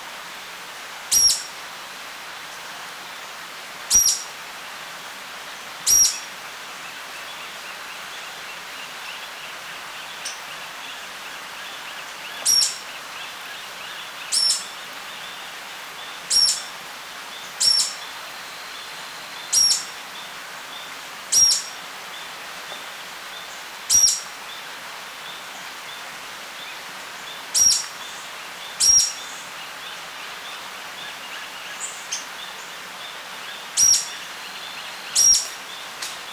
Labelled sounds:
Rufous-breasted Flycatcher (Leptopogon rufipectus)
- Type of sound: song